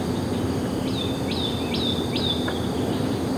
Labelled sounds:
Common Tailorbird (Orthotomus sutorius)
- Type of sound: call
- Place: Carita, Kabupaten Pandeglang, Banten, Indonesia
- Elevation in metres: 10
- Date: 2015-05-15 08:30